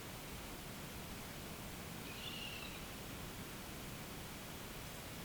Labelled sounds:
Water Rail (Rallus aquaticus)
- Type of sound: nocturnal flight call
- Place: Ulrum, Het Hogeland, Groningen, Netherlands
- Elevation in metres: 0
- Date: 2022-08-19 04:01
- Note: Recorder: Zoom H6 Editing: Audacity (High-pass filter 250Hz/6dB, sound normalized to -30dB)